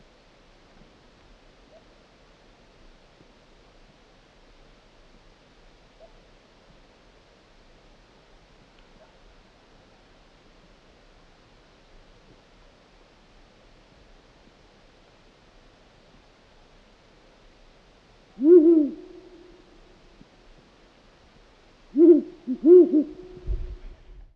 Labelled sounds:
Ural Owl (Strix uralensis)
- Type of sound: song